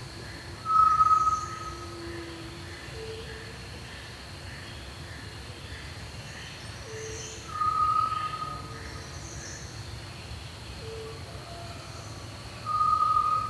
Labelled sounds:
Grey Tinamou (Tinamus tao)
- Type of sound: advertising song of female